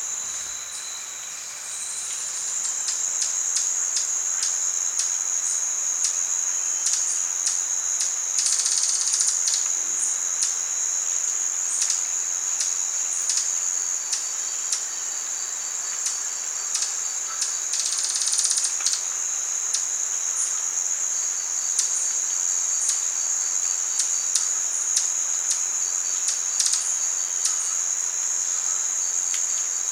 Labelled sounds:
Crimson Topaz (Topaza pella)
- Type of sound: call